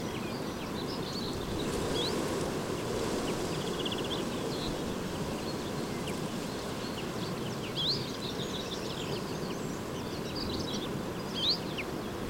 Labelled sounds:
Common Rosefinch (Carpodacus erythrinus)
- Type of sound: flight call
- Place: Gjerrild Nordstrand, Norddjurs Municipality, Central Denmark Region, Denmark
- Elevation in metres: 0
- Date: 2017-05-18 07:00